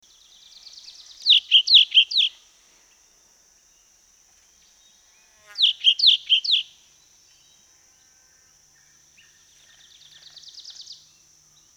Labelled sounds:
Olive Warbler (Peucedramus taeniatus)
- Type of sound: song
- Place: Reserva Chara Pinta, Sinaloa, Mexico
- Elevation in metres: 2200
- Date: 2015-06-02 17:30